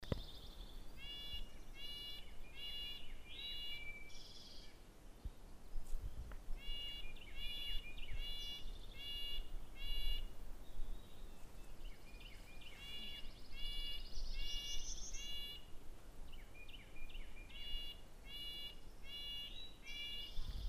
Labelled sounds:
Red-breasted Nuthatch (Sitta canadensis)
- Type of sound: call
- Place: Chestnut Mountain, Rabun County, Georgia, United States
- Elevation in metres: 1000
- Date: 2017-06-01 09:00